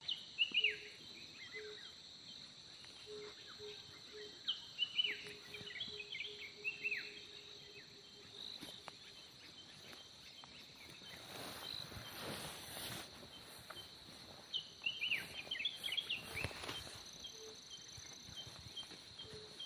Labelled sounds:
Kretschmer's Longbill (Macrosphenus kretschmeri)
- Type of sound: call
- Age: adult
- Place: Amani nature reserve, East Usambara, Tanga, Tanzania
- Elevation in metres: 900
- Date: 2022-11-15 8:34